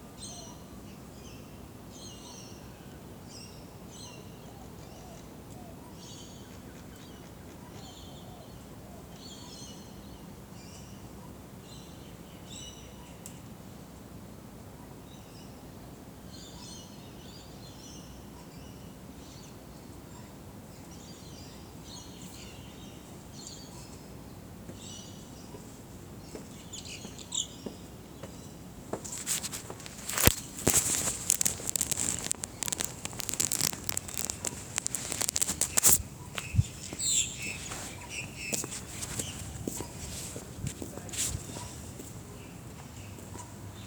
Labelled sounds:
Australian White Ibis (Threskiornis molucca)
- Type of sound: call